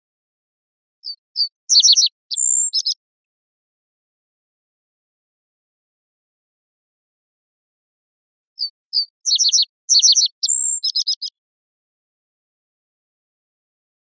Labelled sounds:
Common Reed Bunting (Emberiza schoeniclus)
- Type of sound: song
- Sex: male
- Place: The Biebrza National Park, Poland
- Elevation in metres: 110
- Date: 2019-05-19 16:00